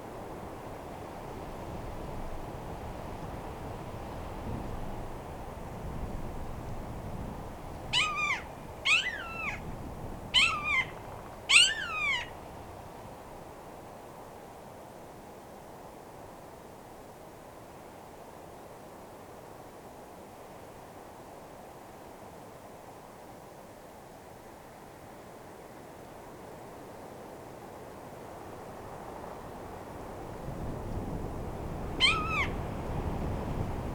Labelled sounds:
Siberian Jay (Perisoreus infaustus)